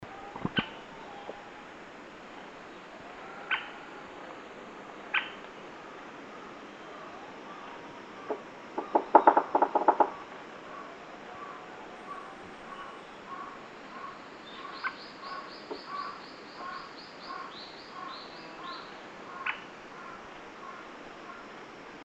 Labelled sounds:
White-backed Woodpecker (Dendrocopos leucotos)
- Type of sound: call
- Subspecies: owstoni
- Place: Kinsakubaru, Amami-Oshima, Kagoshima Prefecture, Japan
- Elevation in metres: 320
- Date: 2003-07-19 07:20
- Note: Heavily sound edited for cicada bg noise